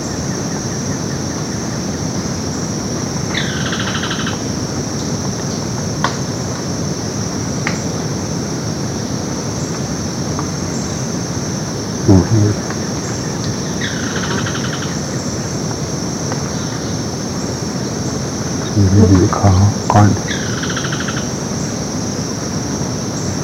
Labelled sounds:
Collared Trogon (Trogon collaris)
- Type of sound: call